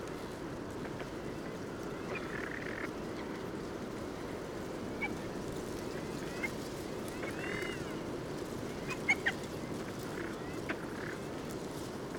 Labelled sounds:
Common Pochard (Aythya ferina)